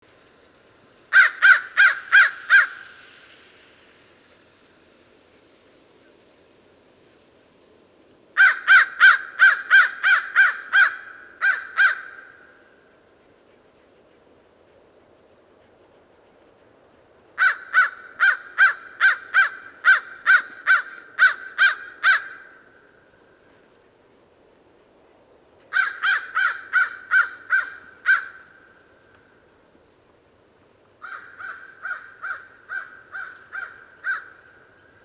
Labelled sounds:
American Crow (Corvus brachyrhynchos)
- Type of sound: call
- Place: Kettle Moraine State Park, North Unit, Wisconsin, United States
- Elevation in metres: 323
- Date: 2010-01-31 08:00